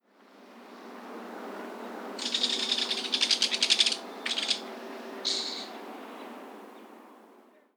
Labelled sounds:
Belted Kingfisher (Megaceryle alcyon)
- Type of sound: call
- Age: adult
- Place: Morro Bay, San Luis Obispo County, California, United States
- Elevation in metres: 10
- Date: 2020-09-26 17:57
- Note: Two birds flying back and forth through eucalyptus trees, near bay and golf course. (iXY Röde cardioid stereo mic, iphone 5s, Röde Rec app)